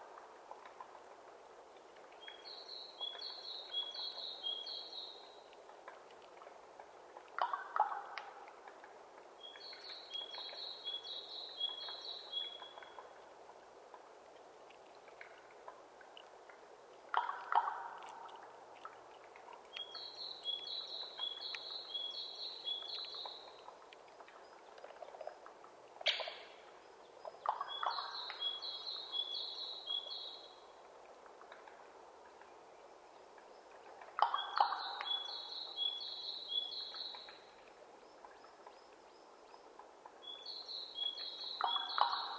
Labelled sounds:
Northern Raven (Corvus corax)
- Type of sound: call